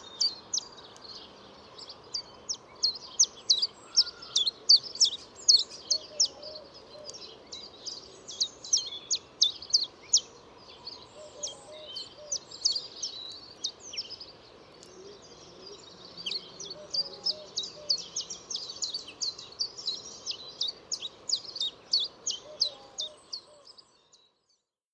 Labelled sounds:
Common Chiffchaff (Phylloscopus collybita)
- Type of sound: song